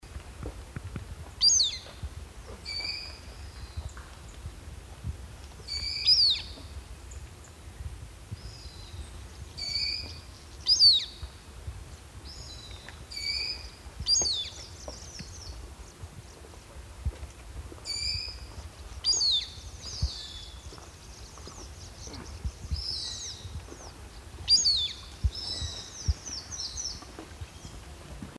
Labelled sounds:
White-rumped Hawk (Parabuteo leucorrhous)
- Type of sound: call
- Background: Grallaria bangsi (call), Myioborus miniatus (song)
- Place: Magdalena: San Lorenzo ridge, Sierra Nevada de Santa Marta, Colombia
- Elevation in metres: 2180
- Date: 2007-02-09 10:00
- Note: Humid forest. Krabbe (2008) cut 1. Tape reference: B 37-42